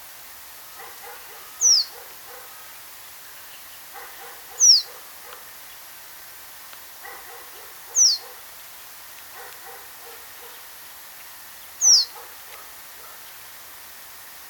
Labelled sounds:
Common Reed Bunting (Emberiza schoeniclus)
- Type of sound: call
- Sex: male
- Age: adult
- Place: Zagreb, City of Zagreb, Croatia
- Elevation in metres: 110
- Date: 2024-01-13 10:45